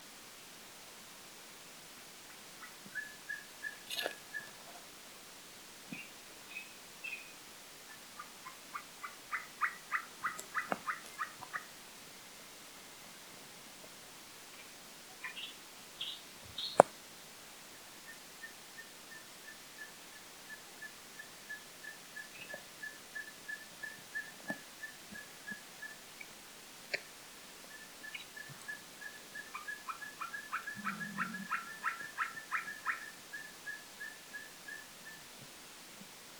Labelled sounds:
Ferruginous Pygmy Owl (Glaucidium brasilianum)
- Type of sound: call
- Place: REMM-- El Chalate Grande, Sonora, MX, Mexico
- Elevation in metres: 650
- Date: 2015-12-18 18:00
- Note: Noise reduction applied. Amplified (35dB). No recorded playback used, but responding to whistled imitation. At least 3 birds interacting. Unusual calls